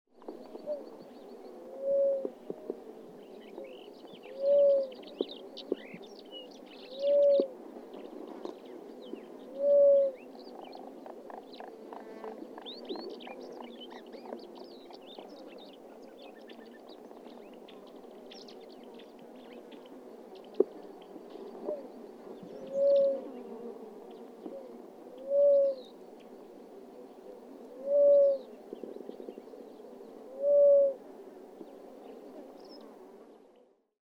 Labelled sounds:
Namaqua Dove (Oena capensis)
- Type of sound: song
- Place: Tangua river bridge south of Calvinia, Northern Cape, South Africa
- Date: 2017-09-19 15:00